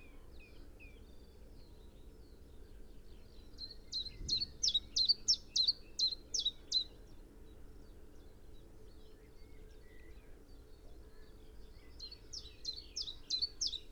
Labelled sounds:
Common Chiffchaff (Phylloscopus collybita)
- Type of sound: song